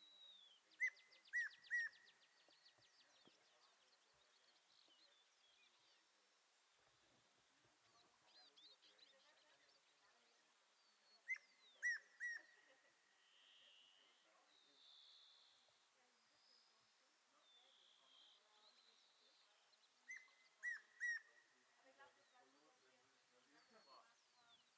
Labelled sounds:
Tawny Antpitta (Grallaria quitensis)
- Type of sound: song